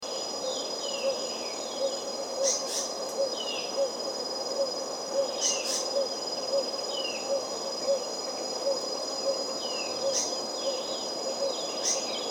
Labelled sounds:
Narina Trogon (Apaloderma narina)
- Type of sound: call
- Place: Kurisa Moya, Tzaneen, Limpopo, South Africa
- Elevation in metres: 1500
- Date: 2019-01-14 16:30
- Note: Very windy conditions n the forest